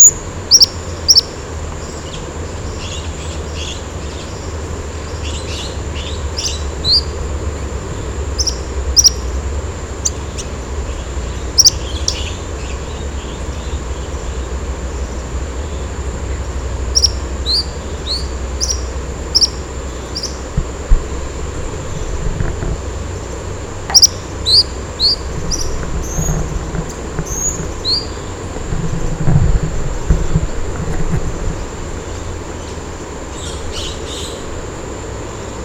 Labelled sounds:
Scaly-breasted Hummingbird (Phaeochroa cuvierii)
- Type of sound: song